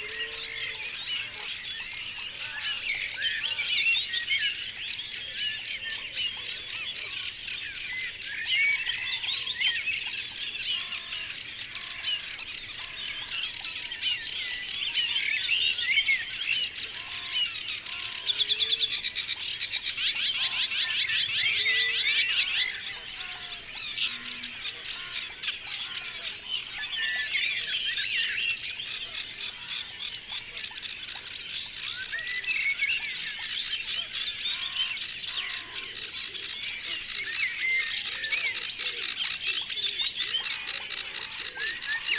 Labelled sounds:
Sedge Warbler (Acrocephalus schoenobaenus)